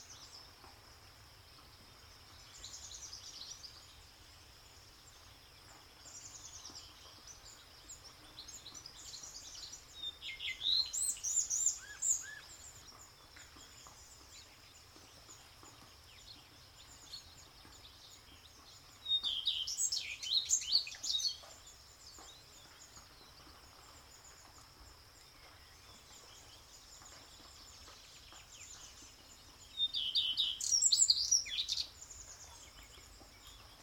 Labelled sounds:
Common Redstart (Phoenicurus phoenicurus)
- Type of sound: song